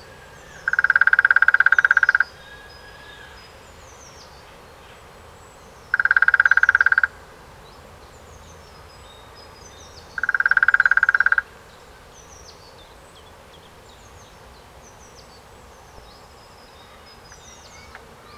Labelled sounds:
Lesser Spotted Woodpecker (Dryobates minor)
- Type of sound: drumming